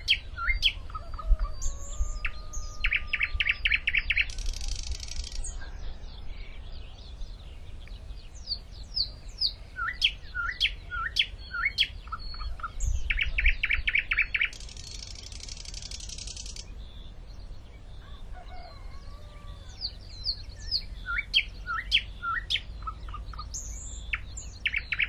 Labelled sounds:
Thrush Nightingale (Luscinia luscinia)
- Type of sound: song